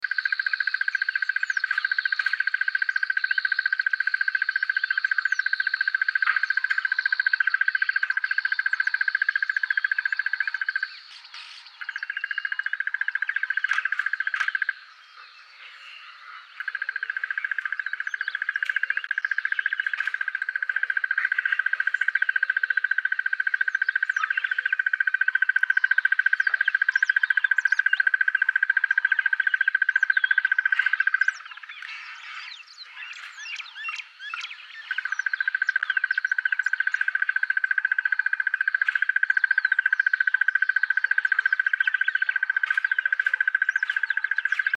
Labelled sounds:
Crested Barbet (Trachyphonus vaillantii)
- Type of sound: song
- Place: Mkhuze Game Reserve, Kwazulu-Natal, South Africa
- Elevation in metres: 120
- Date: 2019-11-05 15:54